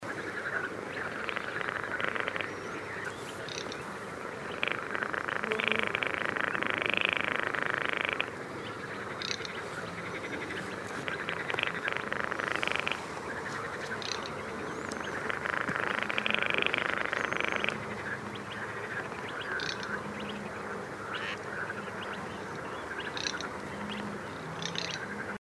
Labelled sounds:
Baillon's Crake (Zapornia pusilla)
- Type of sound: song
- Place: Skoszewo, Powiat kamieński, Zachodniopomorskie, Poland
- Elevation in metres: 20
- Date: 2022-06-07 22:30